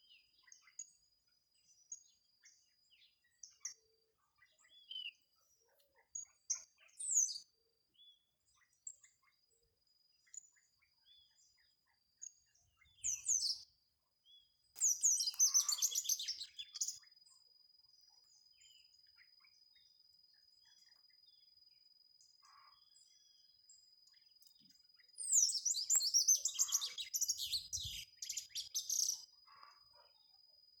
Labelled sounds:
Shiny Cowbird (Molothrus bonariensis)
- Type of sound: song